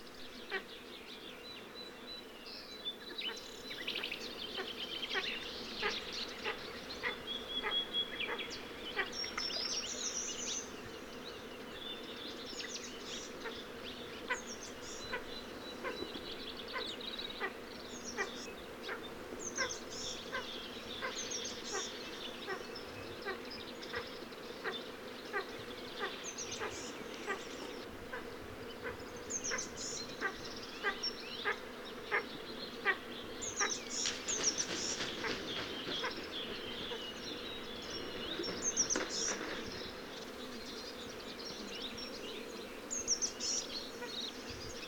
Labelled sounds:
Spanish Imperial Eagle (Aquila adalberti)
- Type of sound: call